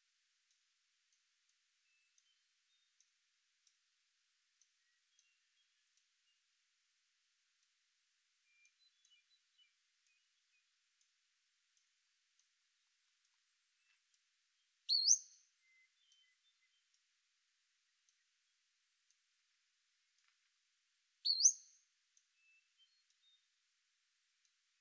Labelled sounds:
Pacific-slope Flycatcher (Empidonax difficilis)
- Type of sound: song